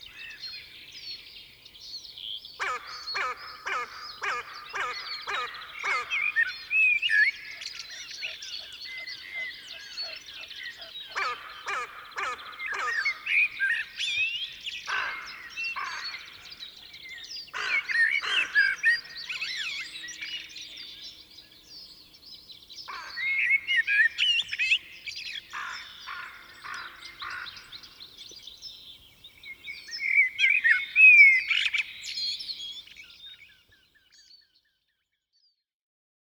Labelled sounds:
Common Blackbird (Turdus merula)
- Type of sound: song